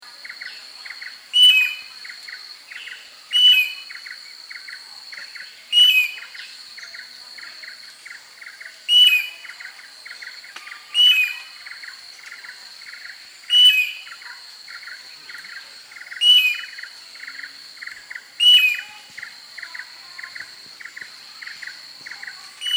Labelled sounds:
Silver-breasted Broadbill (Serilophus lunatus)
- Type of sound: call
- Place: Khao Yai National Park, Nakhon Ratchasima, Thailand
- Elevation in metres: 780
- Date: 2002-04-20